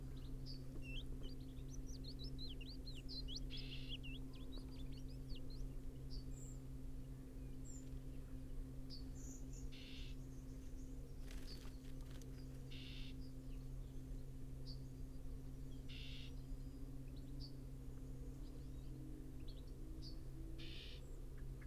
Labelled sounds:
Willow Warbler (Phylloscopus trochilus)
- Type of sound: call, song
- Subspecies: trochilus
- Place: Ryedale District, (near Weaverthorpe), North Yorkshire, England, United Kingdom
- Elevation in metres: 90
- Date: 2020-08-08 06:51